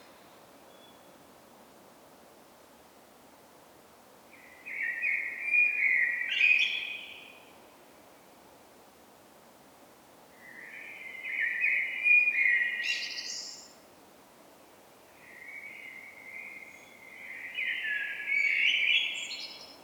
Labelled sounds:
Common Blackbird (Turdus merula)